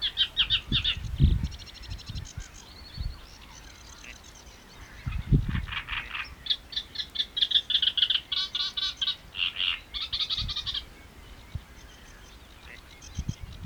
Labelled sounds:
Great Reed Warbler (Acrocephalus arundinaceus)
- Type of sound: song